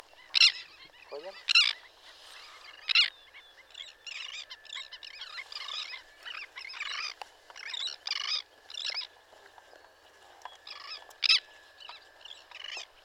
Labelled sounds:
Royal Tern (Thalasseus maximus)
- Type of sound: call, flight call
- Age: adult
- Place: Paredones, Ahome, Sinaloa, Mexico
- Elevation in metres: 0
- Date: 2020-07-03 10:00